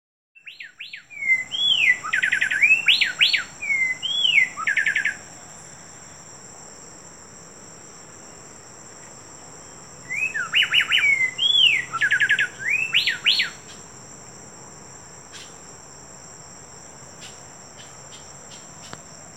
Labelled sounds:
Black-throated Wren (Pheugopedius atrogularis)
- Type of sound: song
- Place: San Ramón, Provincia de Alajuela, Costa Rica
- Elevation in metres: 300
- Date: 2016-06-08 10:00